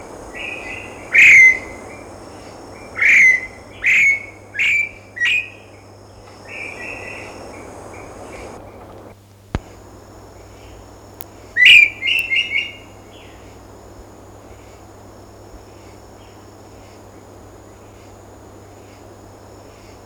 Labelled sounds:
Brown Tinamou (Crypturellus obsoletus)
- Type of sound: call
- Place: San Pedro (i.e. Cock of the Rock Lodge), Manu Road (1500-1700), Peru
- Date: 2001-10-19 10:00
- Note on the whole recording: Response to playback. Bird approached on playback. long series of calls by pair. Habitat: Montane forest (>1000 m asl), Roadside. Ref: CR01B740